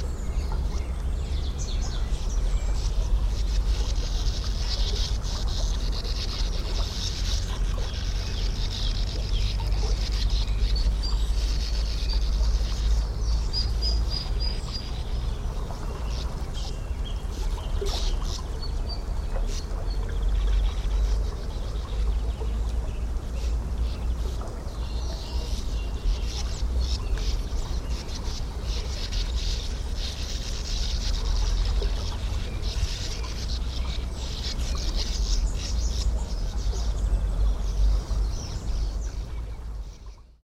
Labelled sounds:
Sand Martin (Riparia riparia)